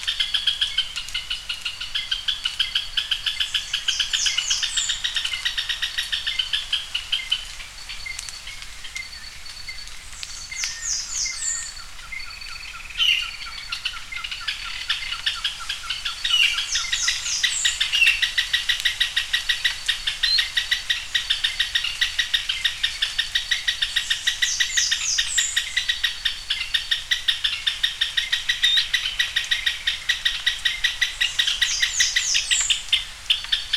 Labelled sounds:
Great Xenops (Megaxenops parnaguae)
- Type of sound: song